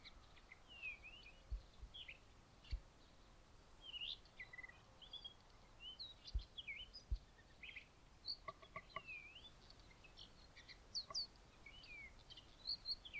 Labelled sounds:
Black Scrub Robin (Cercotrichas podobe)
- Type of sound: song
- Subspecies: melanoptera
- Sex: male
- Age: adult
- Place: Madinatal Umran, Al Ahsa, Eastern Province, Saudi Arabia
- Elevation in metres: 130
- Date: 2021-04-16 07:30
- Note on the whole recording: Adult with food near nest waiting for me to leave